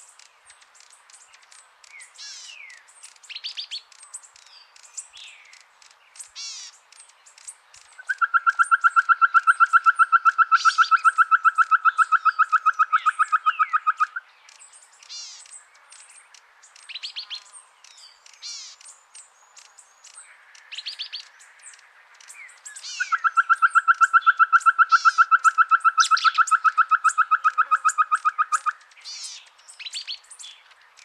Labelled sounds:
Pacific Pygmy Owl (Glaucidium peruanum)
- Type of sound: song